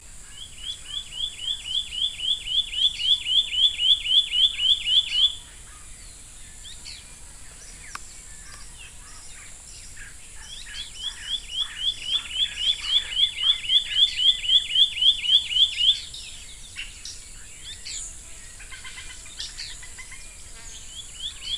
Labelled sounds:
Scrub Greenlet (Hylophilus flavipes)
- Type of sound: song
- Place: Boca de Macareo, Delta Amac 20 -, Venezuela
- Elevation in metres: 60
- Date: 2003-08-04 08:15